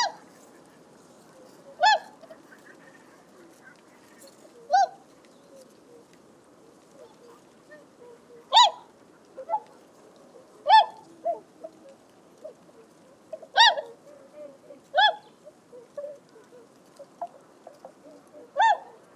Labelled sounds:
Tundra Swan (Cygnus columbianus)
- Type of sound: alarm call